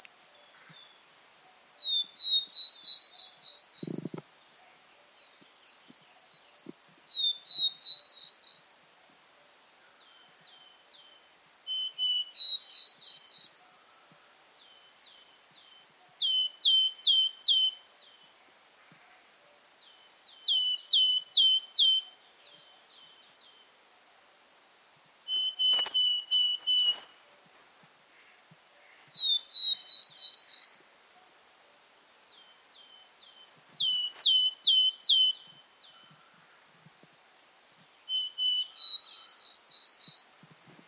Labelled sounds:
Willow Tit (Poecile montanus)
- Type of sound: song
- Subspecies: baicalensis
- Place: Mungunmorit, Tov, Mongolia
- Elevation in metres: 1400
- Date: 2016-06-05 05:30